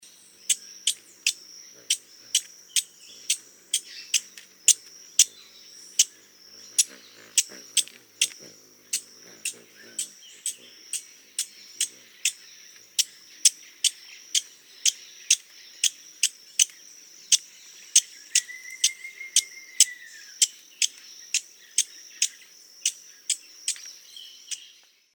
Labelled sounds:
Orange-eyed Thornbird (Phacellodomus erythrophthalmus)
- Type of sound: call
- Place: Ubatuba, SP. Folha Seca, Brazil
- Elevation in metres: 30
- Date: 2007-04-01 08:02
- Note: Two birds in bushy scrub, 2 ft above the ground. Only one was calling